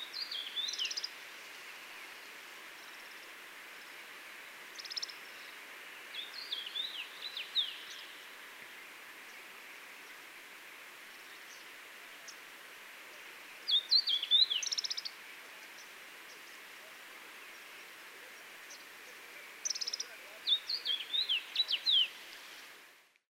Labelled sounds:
Himalayan Beautiful Rosefinch (Carpodacus pulcherrimus)